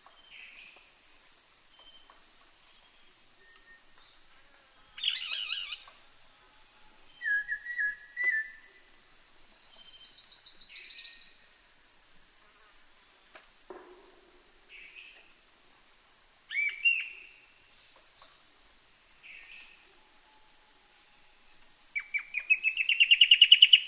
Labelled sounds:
Lawrence's Thrush (Turdus lawrencii)
- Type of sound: song